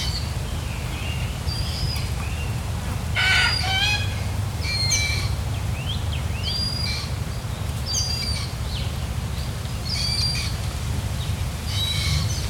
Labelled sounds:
Red-tailed Black Cockatoo (Calyptorhynchus banksii)
- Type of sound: call